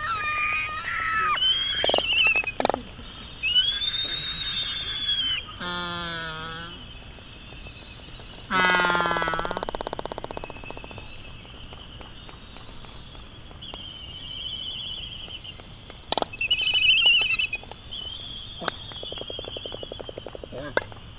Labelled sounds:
Laysan Albatross (Phoebastria immutabilis)